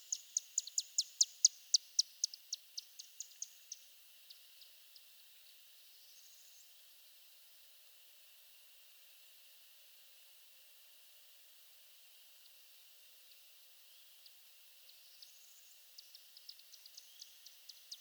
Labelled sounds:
Chimney Swift (Chaetura pelagica)
- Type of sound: flight call